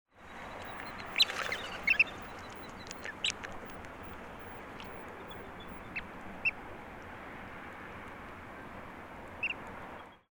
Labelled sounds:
Long-billed Dowitcher (Limnodromus scolopaceus)
- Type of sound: call
- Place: Oyhut Game Range, Ocean Shores, Grays Harbor, Washington, United States
- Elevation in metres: 10
- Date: 2012-10-06 12:30
- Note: From a foraging juvenile